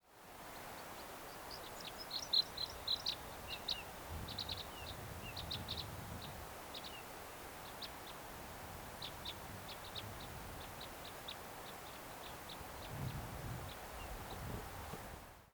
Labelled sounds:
Red Crossbill (Loxia curvirostra)
- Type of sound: flight call, song
- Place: Gäfner Höhe, Laterns, Vorarlberg, Austria
- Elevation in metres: 1800
- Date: 2021-10-20 07:30